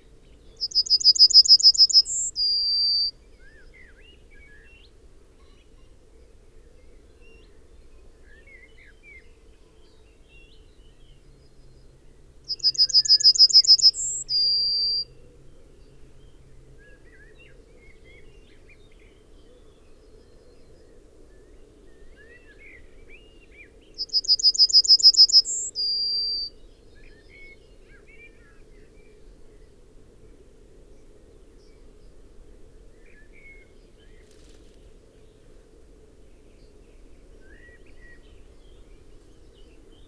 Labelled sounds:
Yellowhammer (Emberiza citrinella)
- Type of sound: song